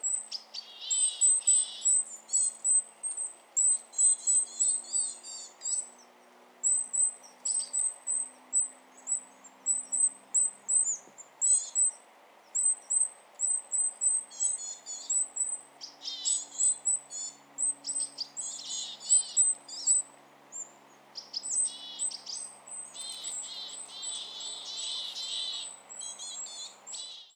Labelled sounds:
Willow Tit (Poecile montanus)
- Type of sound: call
- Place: Stöcke, Umeå, Västerbottens län, Sweden
- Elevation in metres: 40
- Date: 2017-10-21 15:00